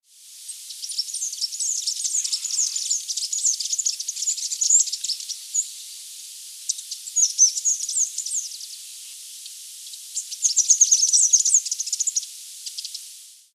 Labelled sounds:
Chestnut-vented Conebill (Conirostrum speciosum)
- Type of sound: song
- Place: Acambuco, Tartagal, Salta, Argentina
- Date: 2005-04-10